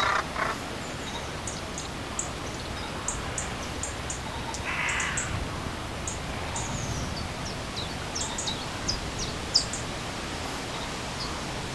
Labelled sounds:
Common Chiffchaff (Phylloscopus collybita)